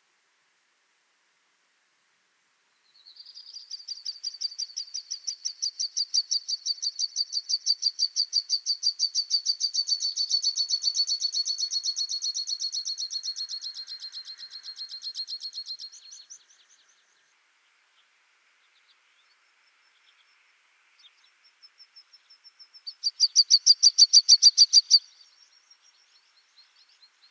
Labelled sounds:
Water Pipit (Anthus spinoletta)
- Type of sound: song